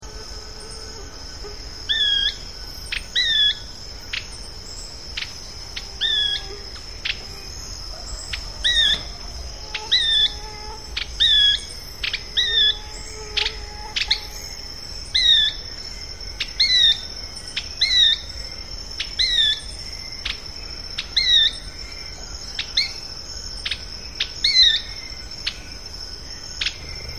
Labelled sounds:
Plain-crowned Spinetail (Synallaxis gujanensis)
- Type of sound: alarm call
- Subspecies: certhiola
- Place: Guus Knijnenburg's Farm, Santa Cruz, Bolivia
- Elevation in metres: 275
- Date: 1994-02-15 5:45